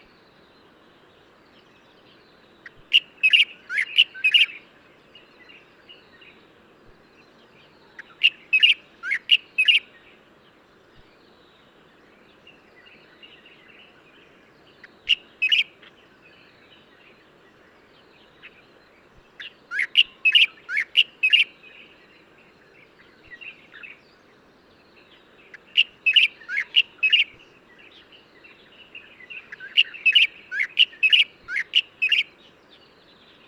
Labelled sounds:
Light-vented Bulbul (Pycnonotus sinensis)